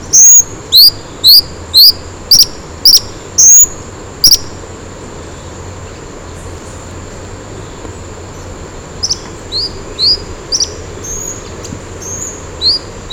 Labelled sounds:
Scaly-breasted Hummingbird (Phaeochroa cuvierii)
- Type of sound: song